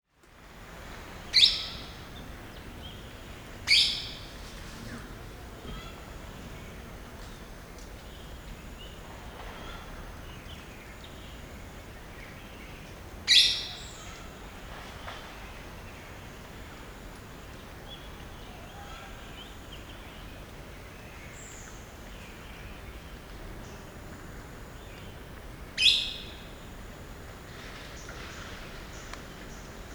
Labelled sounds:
Plum-headed Parakeet (Psittacula cyanocephala)
- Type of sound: call
- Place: Bardia National Park, Bheri, Mid-Western Region, Nepal
- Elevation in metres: 180
- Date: 2023-02-25 08:00